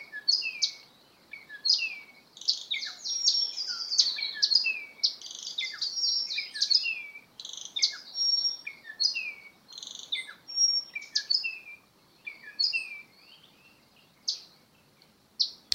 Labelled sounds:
Black Catbird (Melanoptila glabrirostris)
- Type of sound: song